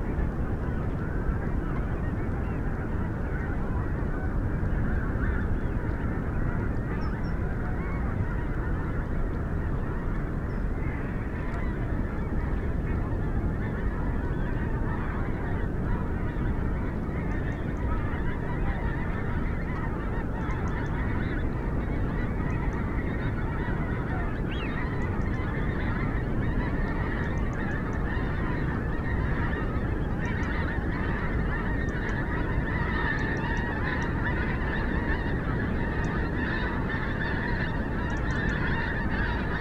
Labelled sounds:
Pink-footed Goose (Anser brachyrhynchus)